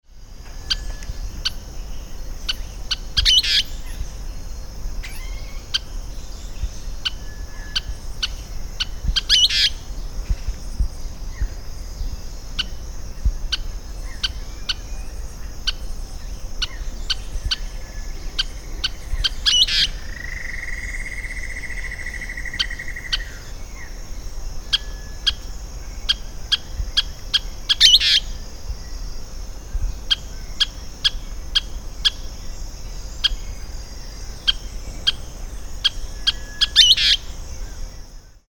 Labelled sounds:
Grey-capped Flycatcher (Myiozetetes granadensis)
- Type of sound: dawn song
- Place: Amazonia Lodge, Alto Madre de Dios, Peru
- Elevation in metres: 550
- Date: 2008-11-02 4:50